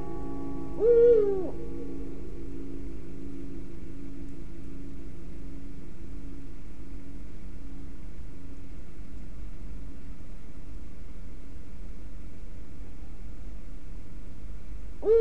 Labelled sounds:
Eurasian Eagle-Owl (Bubo bubo)
- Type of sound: song